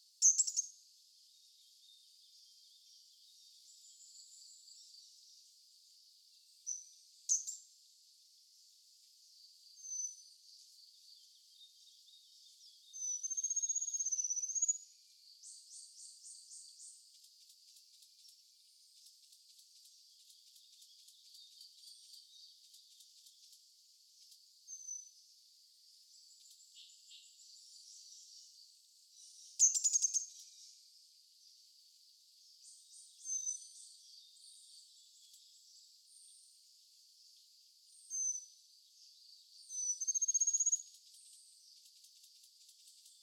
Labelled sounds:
Cryptic Flycatcher (Ficedula crypta)